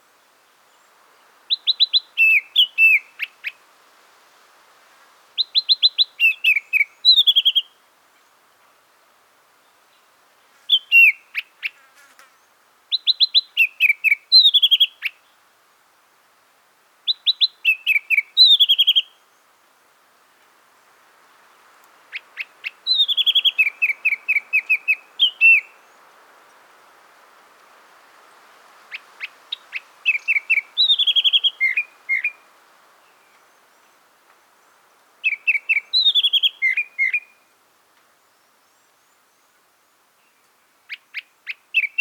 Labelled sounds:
White-throated Robin-Chat (Cossypha humeralis)
- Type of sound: song